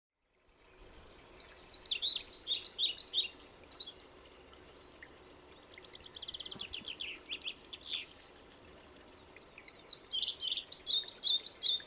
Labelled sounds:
European Pied Flycatcher (Ficedula hypoleuca)
- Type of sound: song
- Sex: male
- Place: Rotlia Stange, County of Hedmark, Norway
- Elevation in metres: 150
- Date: 2015-05-18 14:00